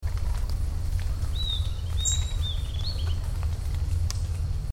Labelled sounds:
Southern Antpipit (Corythopis delalandi)
- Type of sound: song
- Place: Bragança Paulista, Atibaia, São Paulo, Brazil
- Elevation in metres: 850
- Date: 2014-03-22 07:30